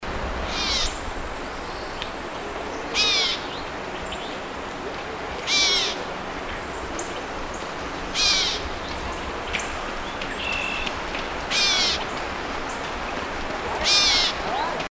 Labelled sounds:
Grey Catbird (Dumetella carolinensis)
- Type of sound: call, song
- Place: New River Trail State Park, Galax, Virginia, United States
- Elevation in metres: 650
- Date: 2012-10-13 09:00